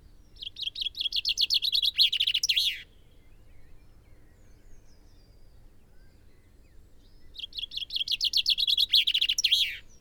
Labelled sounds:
Common Chaffinch (Fringilla coelebs)
- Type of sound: song